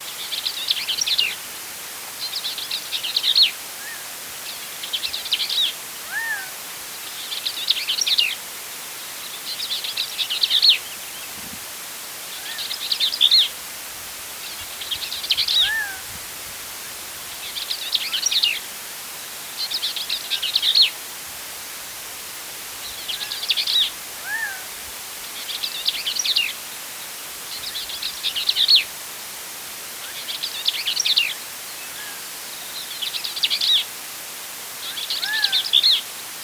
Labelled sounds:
Bell's Vireo (Vireo bellii)
- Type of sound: song
- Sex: male
- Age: adult
- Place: China Ranch Date Farm, Inyo County, California, United States
- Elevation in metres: 380
- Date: 2022-04-05 10:00